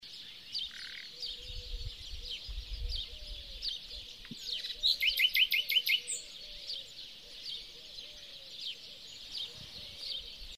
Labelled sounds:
Common Nightingale (Luscinia megarhynchos)
- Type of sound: song
- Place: Azanuy, Spain
- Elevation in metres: 436
- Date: 2011-05-03 07:00